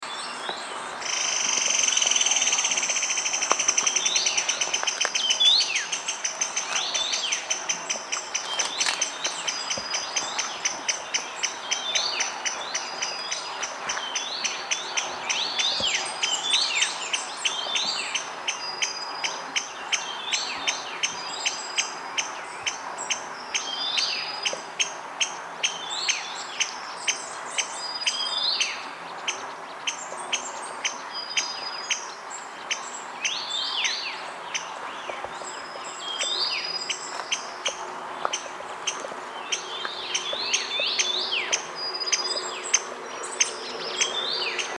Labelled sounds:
White-eared Sibia (Heterophasia auricularis)
- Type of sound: call
- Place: Cuifeng Shan, Nantou County, Taiwan
- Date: 2002-01-03